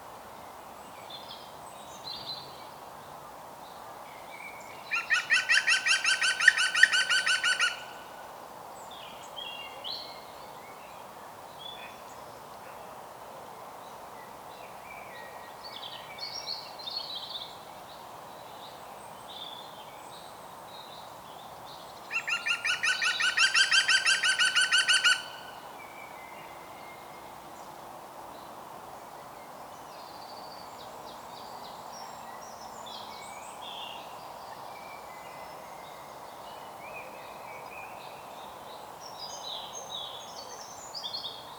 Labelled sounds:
European Green Woodpecker (Picus viridis)